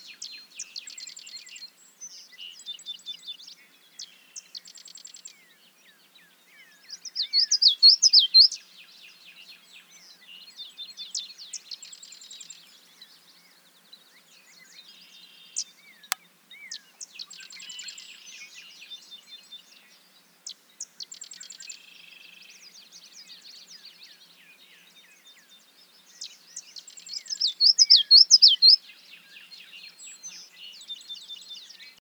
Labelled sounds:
Common Yellowthroat (Geothlypis trichas)
- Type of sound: song